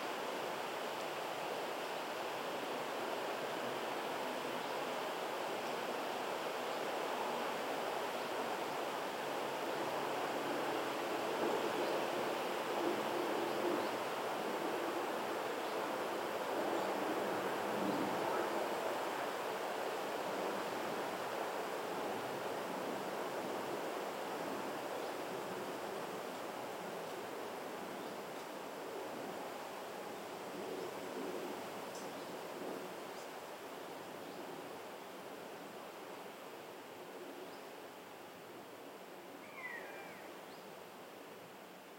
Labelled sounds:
Common Buzzard (Buteo buteo)
- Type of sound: call